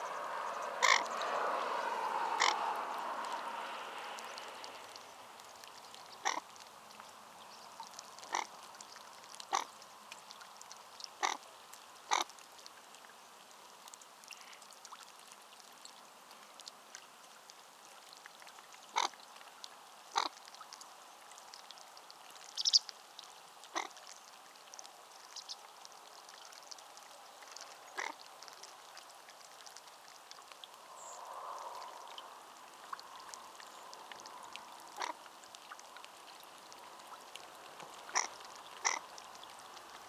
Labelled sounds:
Barrow's Goldeneye (Bucephala islandica)